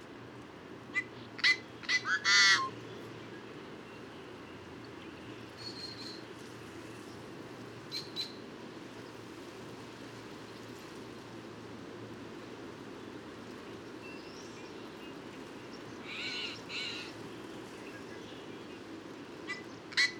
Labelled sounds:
Yellow-headed Blackbird (Xanthocephalus xanthocephalus)